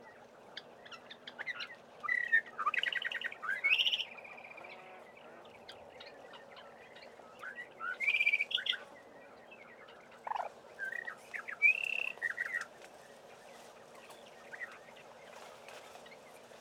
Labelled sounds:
Lesser Swamp Warbler (Acrocephalus gracilirostris)
- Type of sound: song
- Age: adult
- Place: Makana Local Municipality (near Grahamstown), Western District, Eastern Cape, South Africa
- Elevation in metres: 550
- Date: 2021-04-16 09:00
- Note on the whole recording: Bird heard singing from thick reeds on the edge of a large dam in autumn